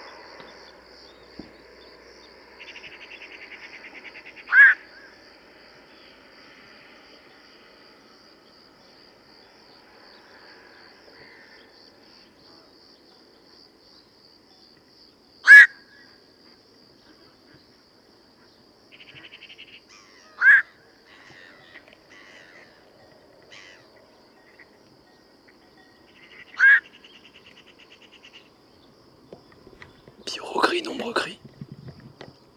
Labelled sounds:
Black-crowned Night Heron (Nycticorax nycticorax)
- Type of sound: flight call